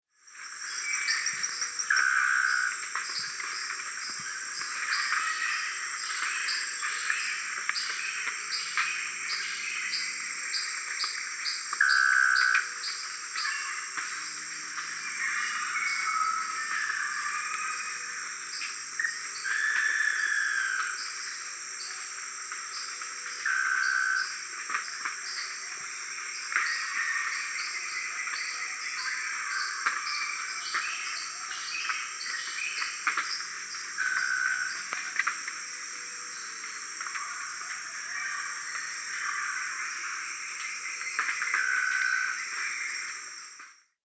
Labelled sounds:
Northern Bentbill (Oncostoma cinereigulare)
- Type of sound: song
- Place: Esquinas lodge, Piedras Blancas NP, Puntarenas, Costa Rica
- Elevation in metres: 100
- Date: 2010-03-20 06:45